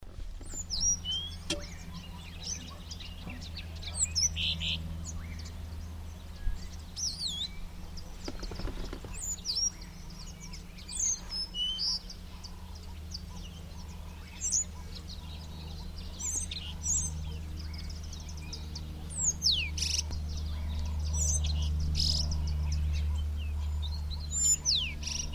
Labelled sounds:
Southern Black Flycatcher (Melaenornis pammelaina)
- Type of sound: song
- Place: Port Alfred, Western District, Eastern Cape, South Africa
- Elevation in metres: 170
- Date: 2014-08-05 08:00